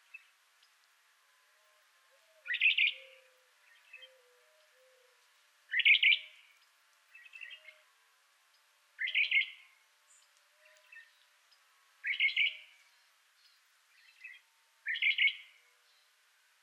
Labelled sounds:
Crissal Thrasher (Toxostoma crissale)
- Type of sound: call